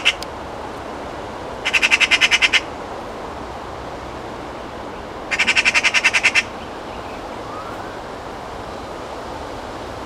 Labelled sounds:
Eurasian Magpie (Pica pica)
- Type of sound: call